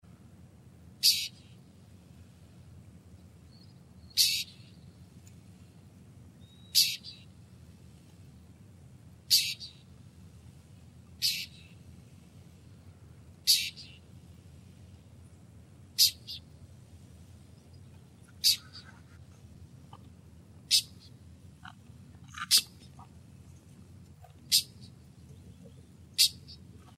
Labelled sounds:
White-banded Mockingbird (Mimus triurus)
- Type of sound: call
- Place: Dique do Furadinho, Cubatão, São Paulo, Brazil
- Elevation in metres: 10
- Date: 2015-04-29 07:30